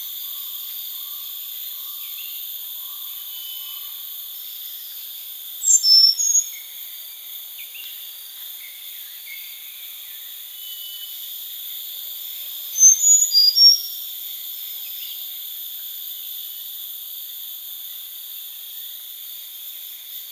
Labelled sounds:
Rufous-chested Flycatcher (Ficedula dumetoria)
- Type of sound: song